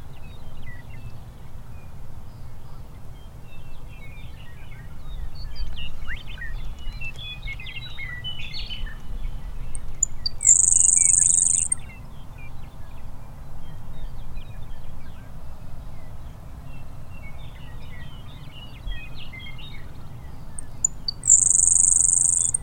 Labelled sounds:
Grasshopper Sparrow (Ammodramus savannarum)
- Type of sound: song